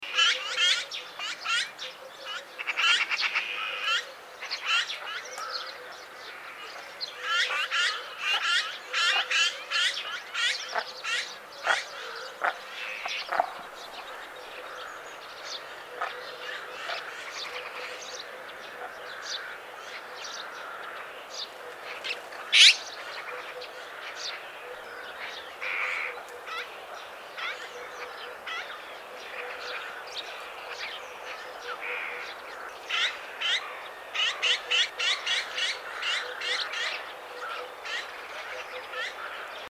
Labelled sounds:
Azure-winged Magpie (Cyanopica cyanus)
- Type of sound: call
- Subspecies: cyanus
- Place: nr Mongolica Hotel, Songino Khairkhan, Ulaanbaatar, Mongolia
- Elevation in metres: 1200
- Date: 2017-05-24 06:03